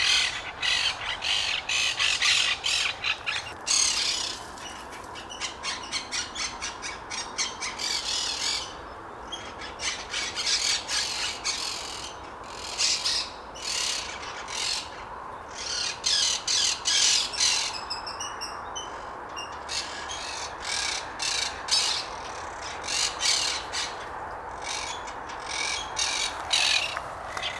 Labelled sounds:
Monk Parakeet (Myiopsitta monachus)
- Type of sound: call